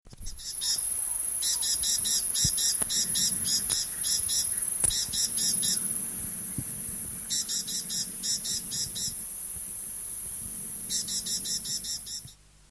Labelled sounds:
Red-capped Forest Warbler (Artisornis metopias)
- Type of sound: call
- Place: Ndundulu, Udzungwa Mts, Iringa Region, Tanzania
- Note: Typical fast call notes - one bird